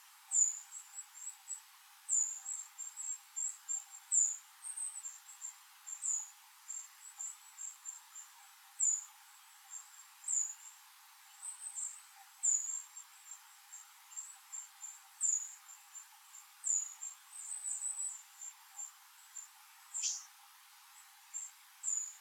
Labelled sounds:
Long-tailed Tit (Aegithalos caudatus)
- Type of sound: call